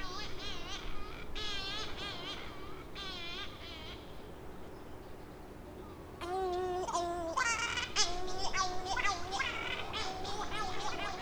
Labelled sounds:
Cory's Shearwater (Calonectris borealis)
- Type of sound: call